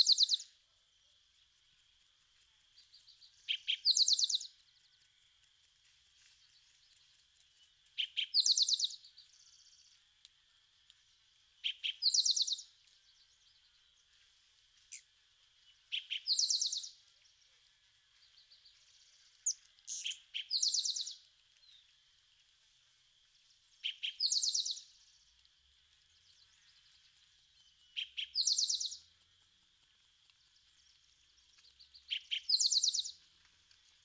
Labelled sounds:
Spotted Towhee (Pipilo maculatus)
- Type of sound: song